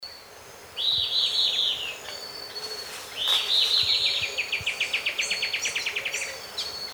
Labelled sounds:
Yellow-crowned Elaenia (Myiopagis flavivertex)
- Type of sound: song
- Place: Trilha do Baruana, Parque Nacional do Viruá, Caracaraí, Roraima, Brazil
- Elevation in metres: 60
- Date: 2011-01-27 07:00